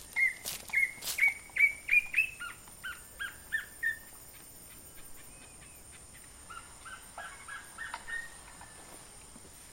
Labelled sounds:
Blackish Antbird (Cercomacroides nigrescens)
- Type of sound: call, song
- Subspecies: approximans
- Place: AM-354, Km 10, Amazonas, Brazil
- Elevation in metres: 30
- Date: 2017-09-08 13:45